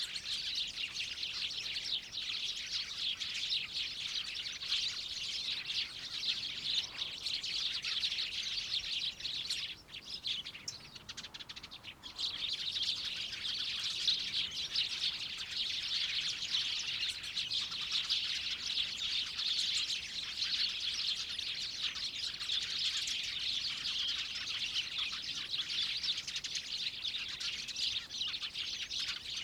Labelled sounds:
Eurasian Tree Sparrow (Passer montanus)